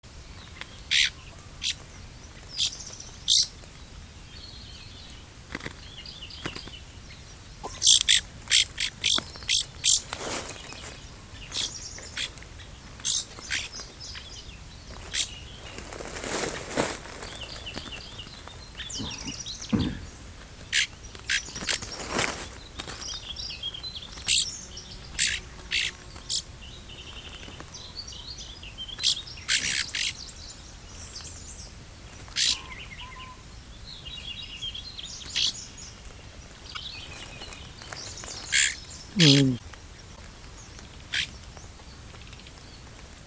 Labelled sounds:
Asian Brown Flycatcher (Muscicapa dauurica)
- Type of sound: alarm call
- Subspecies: dauurica
- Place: Khasanskiy rayon, Primorskiy kray, Russian Federation
- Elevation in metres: 130
- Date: 2015-05-14 10:00